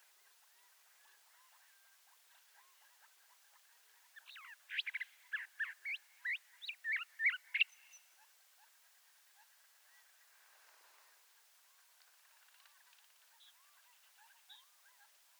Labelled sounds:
Curve-billed Thrasher (Toxostoma curvirostre)